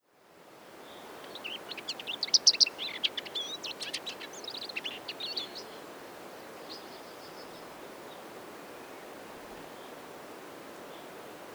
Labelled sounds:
Lesser Whitethroat (Curruca curruca)
- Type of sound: subsong
- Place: Kaleste, Hiiumaa vald, Hiiu County, Estonia
- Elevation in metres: 30
- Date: 2022-05-14 10:00